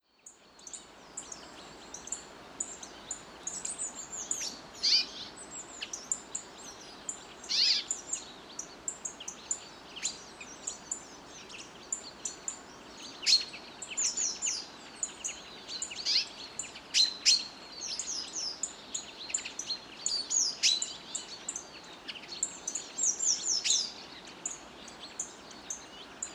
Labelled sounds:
Rustic Bunting (Emberiza rustica)
- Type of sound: call
- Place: Sönnerstgrundet, Umeå, Västerbottens län, Sweden
- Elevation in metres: 0
- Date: 2021-08-29 07:00